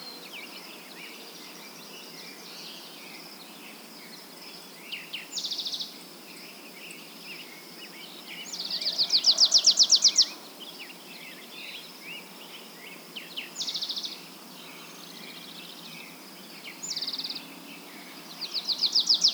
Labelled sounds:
Grace's Warbler (Setophaga graciae)
- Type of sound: song